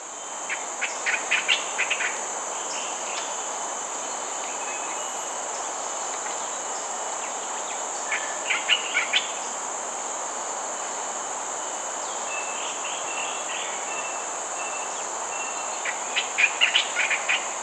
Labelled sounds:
Olive-winged Bulbul (Pycnonotus plumosus)
- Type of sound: song
- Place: Dairy Farm Nature Park, Singapore
- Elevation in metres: 60
- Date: 2020-12-14 09:00